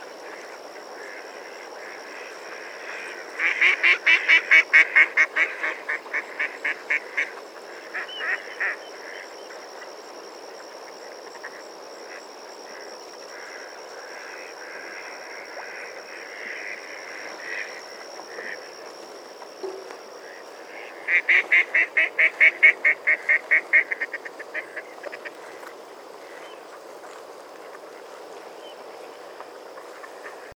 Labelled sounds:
Mallard (Anas platyrhynchos)
- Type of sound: call